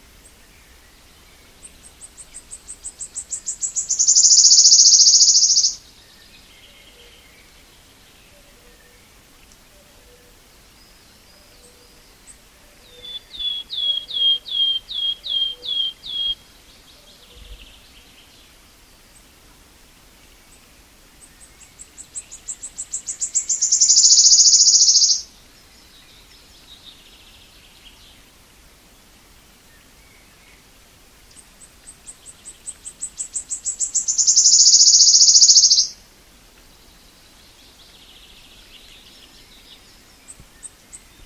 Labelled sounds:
Wood Warbler (Phylloscopus sibilatrix)